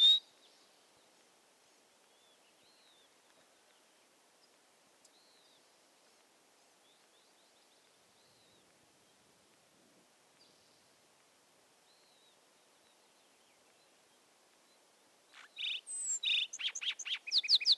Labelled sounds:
Lark Sparrow (Chondestes grammacus)
- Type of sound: song